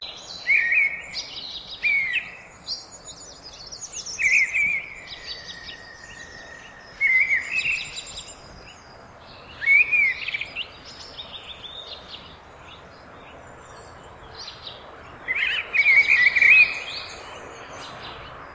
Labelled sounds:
Mistle Thrush (Turdus viscivorus)
- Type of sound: song
- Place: Ait Oufella, Khenifra Province, Meknes-Tafilalet, Morocco
- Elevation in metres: 1700
- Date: 2012-04-28 06:00